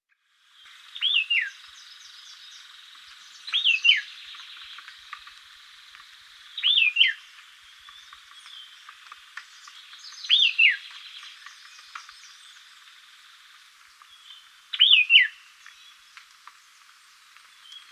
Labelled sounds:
Grey-breasted Wood Wren (Henicorhina leucophrys)